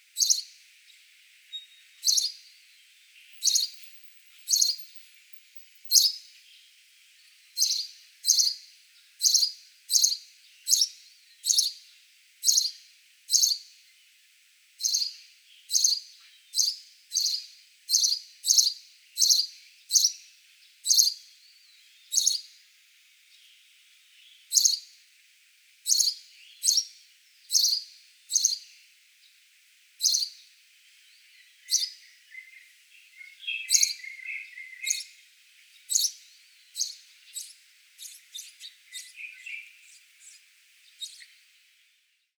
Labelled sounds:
Eurasian Tree Sparrow (Passer montanus)
- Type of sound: call